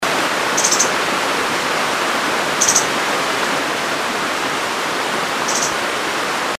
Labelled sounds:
Sharp-tailed Streamcreeper (Lochmias nematura)
- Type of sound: call after playback
- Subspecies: obscuratus
- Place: Rocotal, Cusco, Peru
- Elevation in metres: 2000
- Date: 2008-11-14 15:00